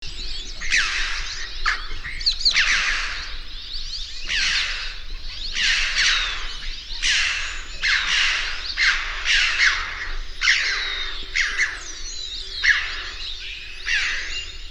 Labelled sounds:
Red-billed Chough (Pyrrhocorax pyrrhocorax)
- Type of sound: call, flight call
- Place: Tierra de Sepúlveda (near Villar de Sobrepeña), Segovia, Castile and León, Spain
- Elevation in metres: 950
- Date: 2012-04-04 08:00
- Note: Colony